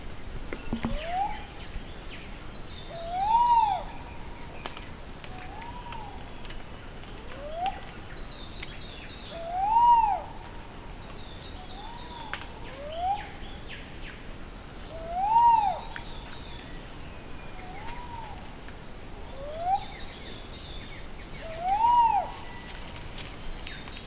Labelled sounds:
Crested Cuckoo-Dove (Reinwardtoena crassirostris)
- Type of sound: song
- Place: near Sisivi, Autonomous Region of Bougainville, Papua New Guinea
- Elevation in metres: 1100
- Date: 2014-05-31 08:30
- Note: Bird singing naturally. Photographed on exposed branch in canopy